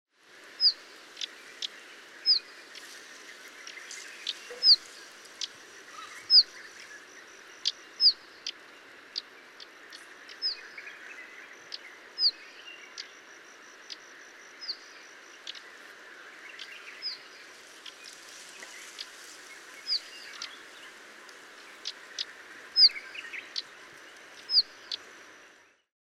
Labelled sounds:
African Stonechat (Saxicola torquatus)
- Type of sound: call
- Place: Nyachisala Forest, Kakoma, Mwinilunga, Northwestern Province, Zambia
- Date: 2019-09-19 08:30